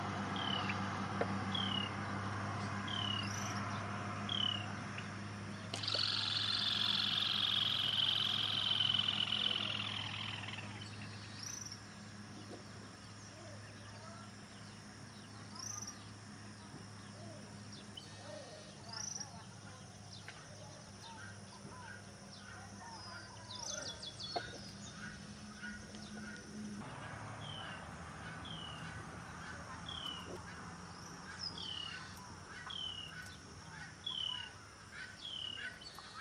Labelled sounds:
Rufous-sided Crake (Laterallus melanophaius)
- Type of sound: call, song
- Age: adult
- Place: Lago de Firminópolis, Goiás, Brazil
- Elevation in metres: 650
- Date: 2024-02-12 8:28
- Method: in the hand